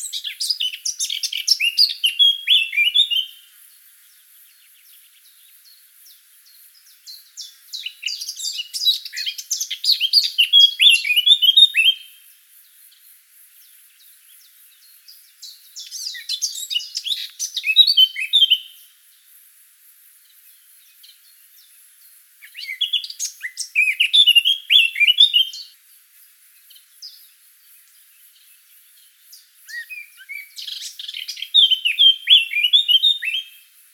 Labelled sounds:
Eurasian Blackcap (Sylvia atricapilla)
- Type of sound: song